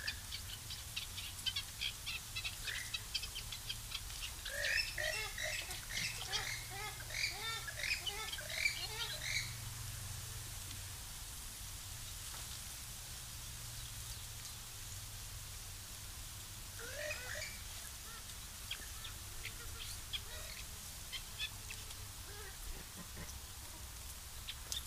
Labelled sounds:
African Reed Warbler (Acrocephalus baeticatus)